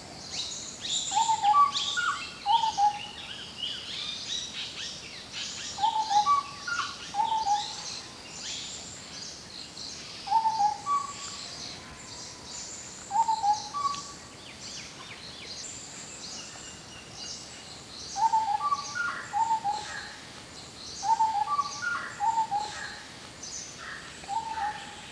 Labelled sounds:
Indian Scimitar Babbler (Pomatorhinus horsfieldii)